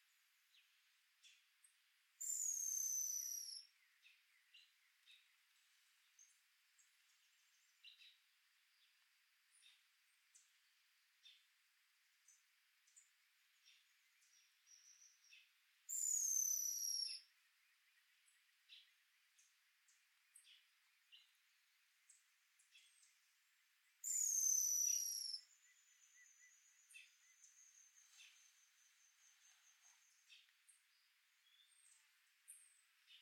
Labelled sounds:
White-whiskered Puffbird (Malacoptila panamensis)
- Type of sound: song